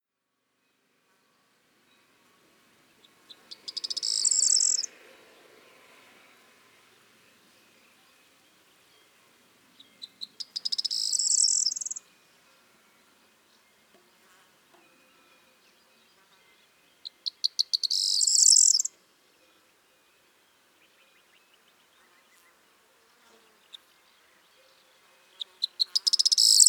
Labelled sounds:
Corn Bunting (Emberiza calandra)
- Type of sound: song
- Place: Malga San Giorgio, Lessinia, Verona, Veneto, Italy
- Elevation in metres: 1500
- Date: 2015-06-26 17:30